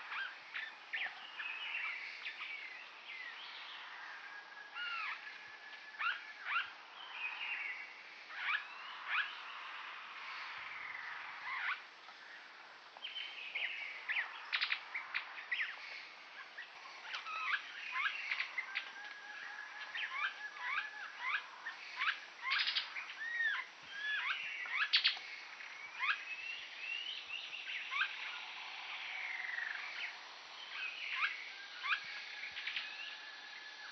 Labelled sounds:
Bluish-slate Antshrike (Thamnomanes schistogynus)